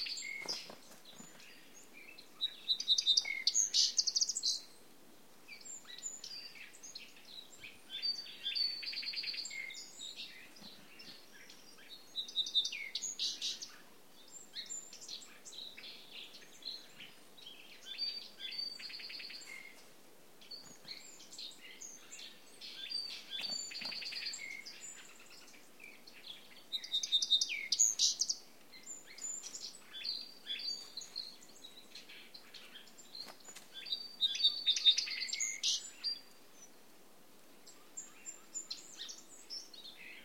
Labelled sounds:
Song Sparrow (Melospiza melodia)